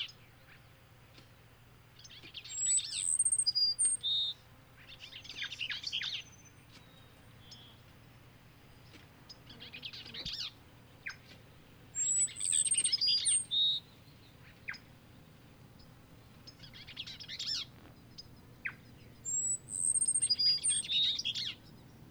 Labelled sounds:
Cassin's Sparrow (Peucaea cassinii)
- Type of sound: song